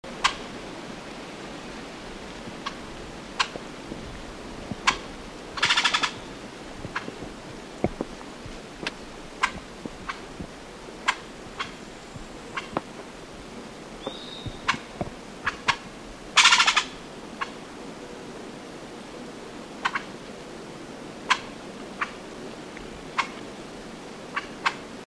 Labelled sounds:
Crested Oropendola (Psarocolius decumanus)
- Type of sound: call
- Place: Calilegua NP, Jujuy, Argentina
- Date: 1997-09-30